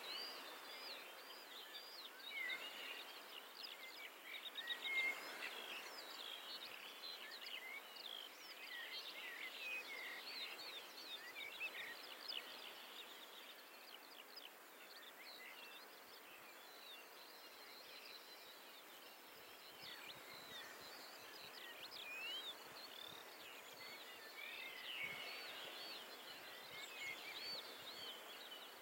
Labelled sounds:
Eurasian Skylark (Alauda arvensis)
- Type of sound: song